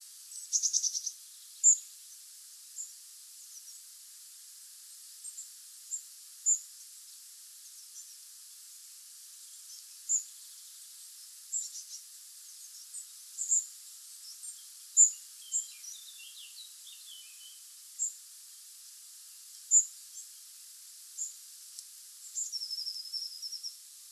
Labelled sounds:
Eurasian Wren (Troglodytes troglodytes)
- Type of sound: begging call
- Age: juvenile
- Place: Siebentischwald, Augsburg, Bavarian Swabia, Bavaria, Germany
- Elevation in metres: 500
- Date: 2014-06-28 10:30
- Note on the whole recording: in mixed forest, 20 m nearby a little creek - sound was trapped ...this ID belongs to XC188293,XC188294,XC188295,XC188296,XC188297,XC188299,XC188300